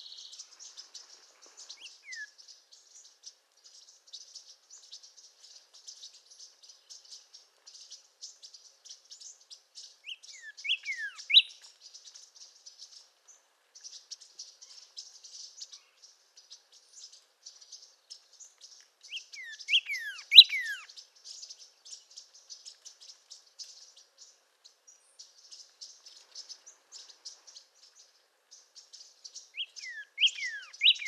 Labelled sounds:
Northern Cardinal (Cardinalis cardinalis)
- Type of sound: song